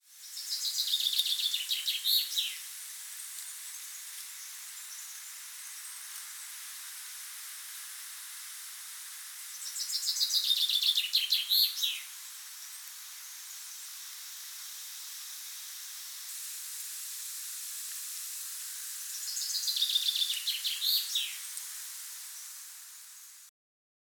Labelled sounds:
Common Chaffinch (Fringilla coelebs)
- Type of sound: song
- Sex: male
- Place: Litoral de Moledo, Caminha, Viana do Castelo, Portugal
- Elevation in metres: 10
- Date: 2022-06-24 12:55